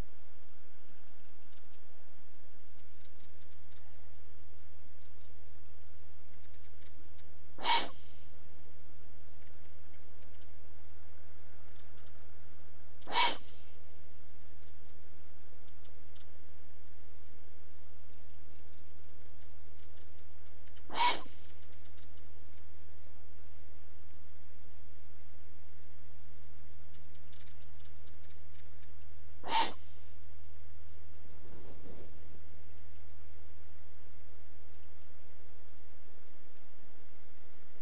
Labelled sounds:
Eurasian Eagle-Owl (Bubo bubo)
- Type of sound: begging call